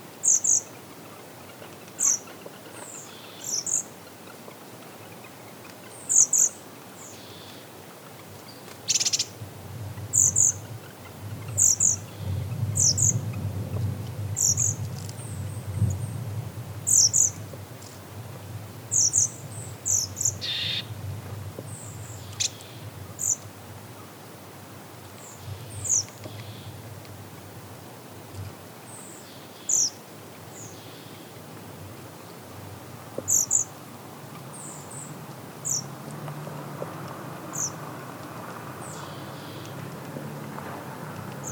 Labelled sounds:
Mexican Chickadee (Poecile sclateri)
- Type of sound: call